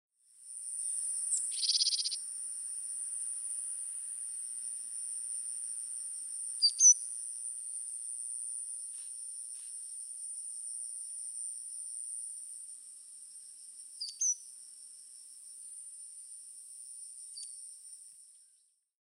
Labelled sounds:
Japanese Tit (Parus minor)
- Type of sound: call
- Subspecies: nigriloris
- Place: Banna Park, Ishigaki-jima, Japan
- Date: 2015-05-26 7:30